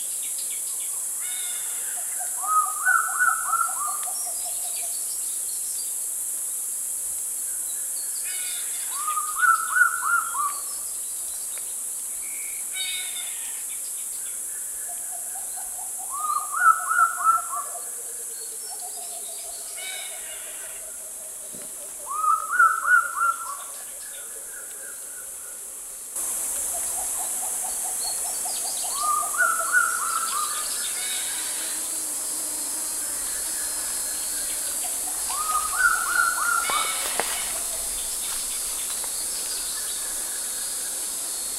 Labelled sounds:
Coquerel's Coua (Coua coquereli)
- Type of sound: song